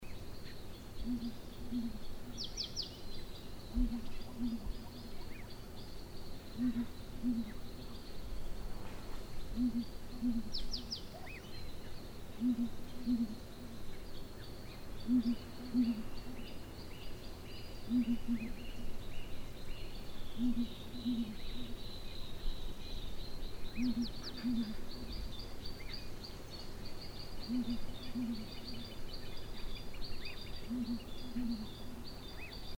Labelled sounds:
Southern Ground Hornbill (Bucorvus leadbeateri)
- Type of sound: call
- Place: Mpala Safari Lodge, South Africa
- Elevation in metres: 360
- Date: 2018-11-12 06:17